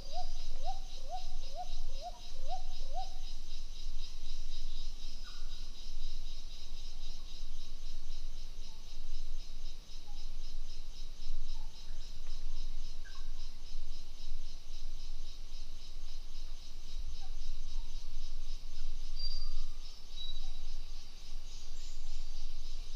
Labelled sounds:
Little Cuckoo-Dove (Macropygia ruficeps)
- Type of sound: song